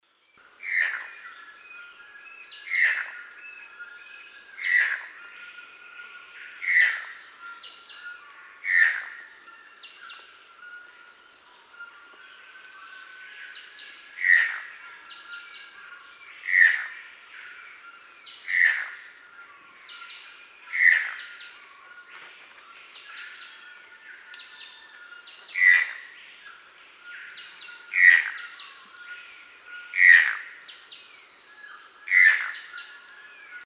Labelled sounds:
Channel-billed Toucan (Ramphastos vitellinus)
- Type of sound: song
- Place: Cristalino Jungle Lodge, MT, Brazil
- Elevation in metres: 260
- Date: 2003-11-29 08:59